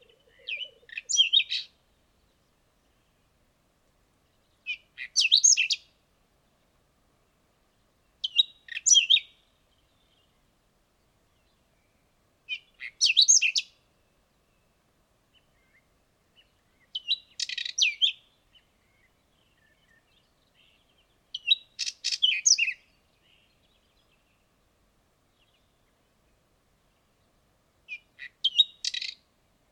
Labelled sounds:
Whinchat (Saxicola rubetra)
- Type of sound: song